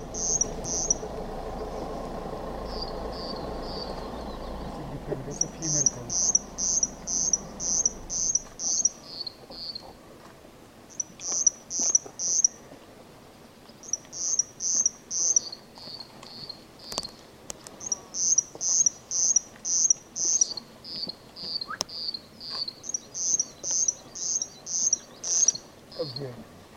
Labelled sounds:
Russet Bush Warbler (Locustella mandelli)
- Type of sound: call
- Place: Mandala Road, India
- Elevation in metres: 550
- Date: 2018-05-06 08:30